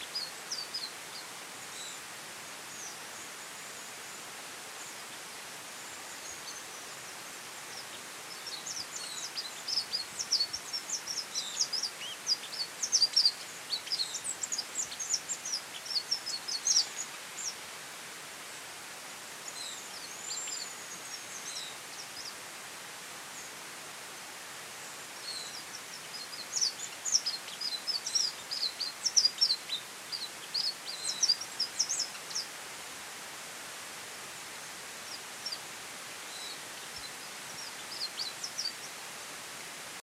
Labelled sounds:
Moustached Flowerpiercer (Diglossa mystacalis)
- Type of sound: call, song
- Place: Corani, Chapare, Cochabamba, Bolivia
- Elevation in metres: 3300
- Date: 2021-02-23 17:40
- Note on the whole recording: DCB 829-6